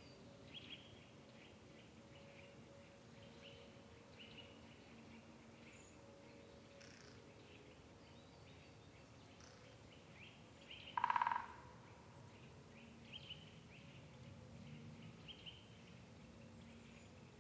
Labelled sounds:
Great Spotted Woodpecker (Dendrocopos major)
- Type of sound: drumming